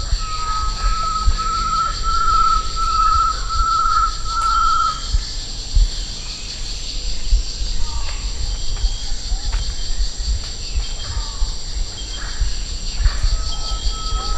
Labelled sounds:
Great Tinamou (Tinamus major)
- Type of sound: song